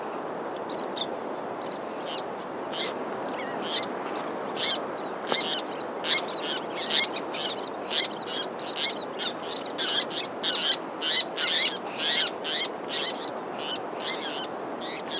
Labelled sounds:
Least Tern (Sternula antillarum)
- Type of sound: call
- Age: adult
- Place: Chandeleur Island, St. Bernard Parish, Louisiana, United States
- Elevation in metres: 0
- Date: 2022-05-04 10:48
- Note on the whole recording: Calls from bird flying overhead, on barrier island beach. Cut from passive recording made with Zoom H4n Pro and EM272 clippy mic, normalized to -3 dB peaks, 1000 Hz high pass filter